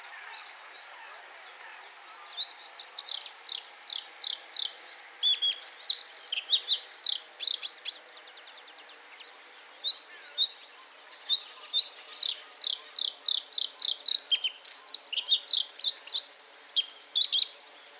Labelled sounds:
Bluethroat (Luscinia svecica)
- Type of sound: song
- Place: Kalmthout, Antwerpen, Vlaanderen, Belgium
- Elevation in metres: 20
- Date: 2019-03-24 00:00